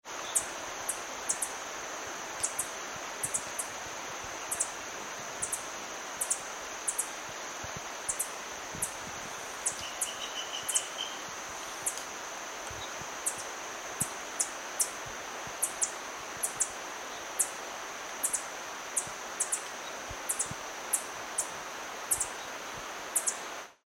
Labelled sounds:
Rufous-throated Tanager (Ixothraupis rufigula)
- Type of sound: song?
- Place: Reserva Los Cedros, Imbabura, Ecuador
- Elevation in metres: 1400
- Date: 2008-06-18 09:50
- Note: Given from a perch; the bird was stationary and sang for over a minute on the same perch